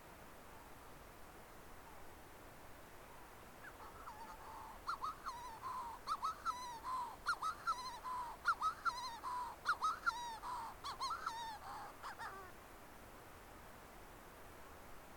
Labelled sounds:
Manx Shearwater (Puffinus puffinus)
- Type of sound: song